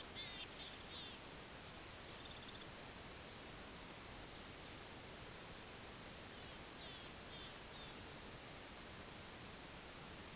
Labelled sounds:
Willow Tit (Poecile montanus)
- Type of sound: call